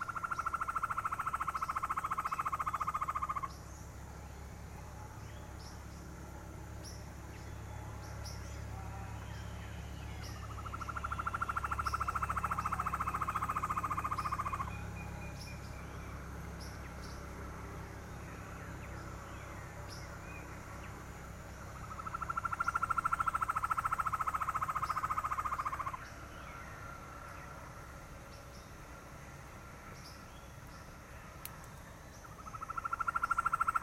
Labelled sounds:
Masked Antpitta (Hylopezus auricularis)
- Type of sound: song